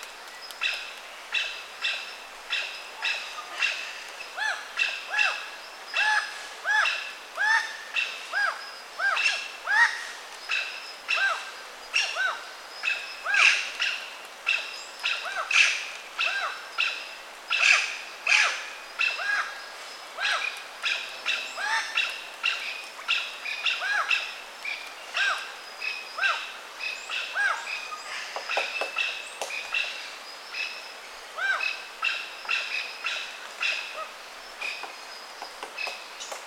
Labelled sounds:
Pale-billed Woodpecker (Campephilus guatemalensis)
- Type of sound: call